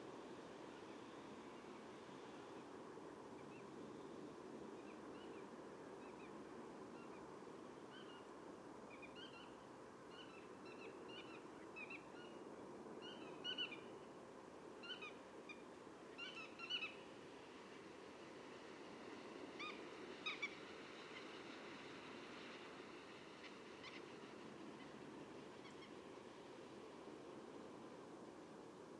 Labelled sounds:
Bar-tailed Godwit (Limosa lapponica)
- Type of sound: nocturnal flight call
- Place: Sandwich, Kent, England, United Kingdom
- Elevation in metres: 0
- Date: 2020-04-23 00:30